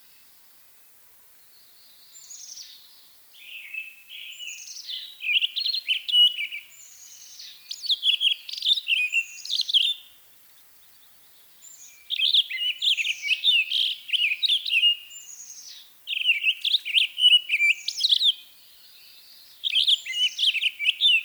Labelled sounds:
Townsend's Solitaire (Myadestes townsendi)
- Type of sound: dawn song